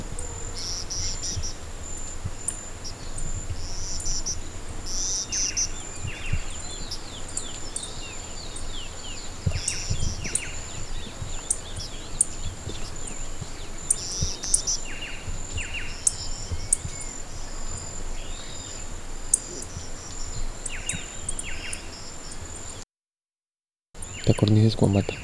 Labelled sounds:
Neotropical Palm Swift (Tachornis squamata)
- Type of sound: flight call
- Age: adult
- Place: Bosque de Guaduas - Finca Cuernavaca / Morelia, Caquetá, Colombia
- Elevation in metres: 240
- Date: 2023-08-27 08:00